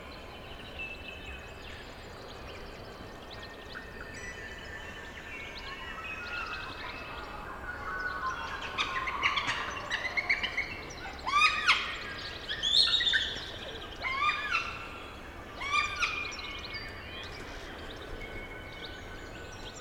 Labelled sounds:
Yellow-tailed Black Cockatoo (Zanda funerea)
- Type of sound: call
- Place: Tinjella Trail Kuitpo Forest (near Blackfellows Creek), Alexandrina Council, South Australia, Australia
- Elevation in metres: 380
- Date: 2022-11-06 06:00